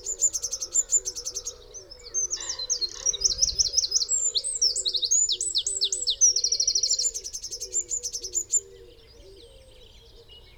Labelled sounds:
Eurasian Wren (Troglodytes troglodytes)
- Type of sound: song